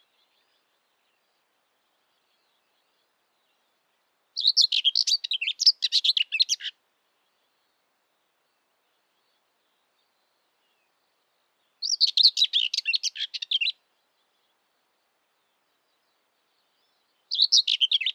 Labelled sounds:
Common Whitethroat (Curruca communis)